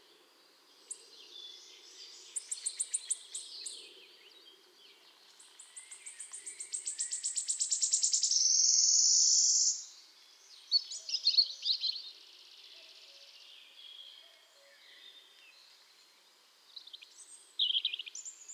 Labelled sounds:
Wood Warbler (Phylloscopus sibilatrix)
- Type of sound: song